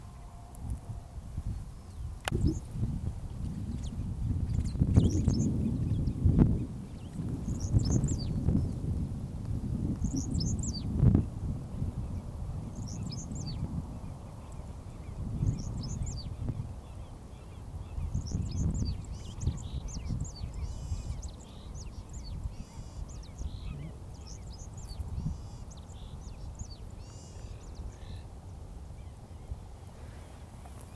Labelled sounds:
Hellmayr's Pipit (Anthus hellmayri)
- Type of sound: song
- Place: La Capital, Santa Fe, Argentina
- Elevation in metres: 10
- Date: 2020-09-17 09:30